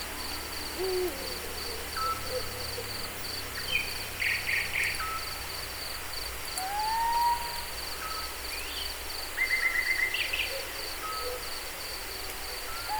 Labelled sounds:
Eurasian Scops Owl (Otus scops)
- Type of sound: song